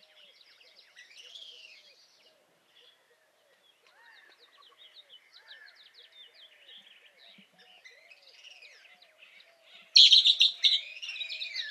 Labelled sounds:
Thick-billed Kingbird (Tyrannus crassirostris)
- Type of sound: call